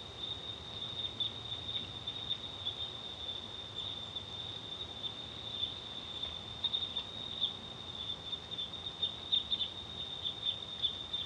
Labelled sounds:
Parrot Crossbill (Loxia pytyopsittacus)
- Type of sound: flight call